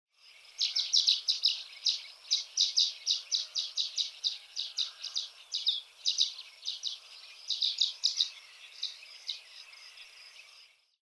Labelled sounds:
Violet-green Swallow (Tachycineta thalassina)
- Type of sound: call
- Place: Libby Dam. Libby, Montana, United States
- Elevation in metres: 800
- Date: 2011-06-03 10:30
- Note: below the dam